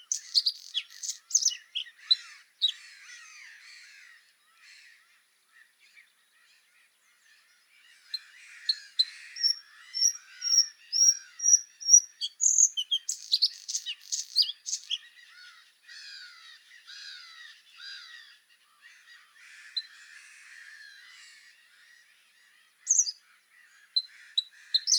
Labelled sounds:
Bluethroat (Luscinia svecica)
- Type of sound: song